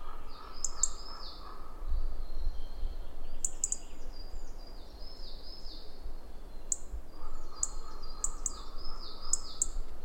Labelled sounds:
European Robin (Erithacus rubecula)
- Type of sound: alarm call